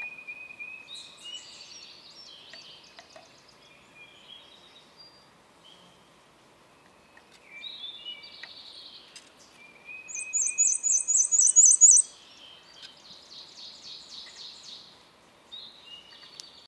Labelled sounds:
Black-and-white Warbler (Mniotilta varia)
- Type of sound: song